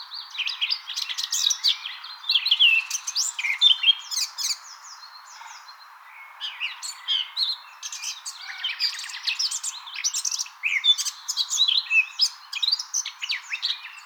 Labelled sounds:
Eurasian Blackcap (Sylvia atricapilla)
- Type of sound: song
- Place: Berlin, Berlin, Germany
- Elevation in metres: 30
- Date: 2017-04-26 06:30
- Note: mimicry of Icterine Warbler